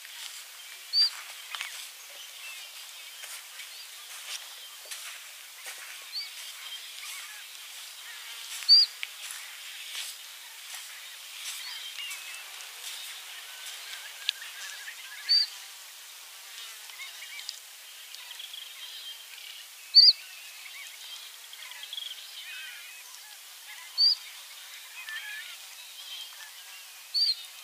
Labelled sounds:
Common Chiffchaff (Phylloscopus collybita)
- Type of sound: call